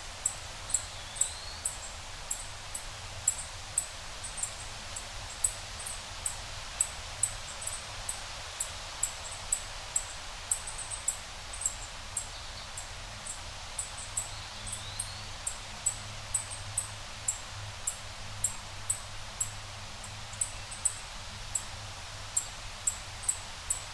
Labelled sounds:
Chipping Sparrow (Spizella passerina)
- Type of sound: alarm call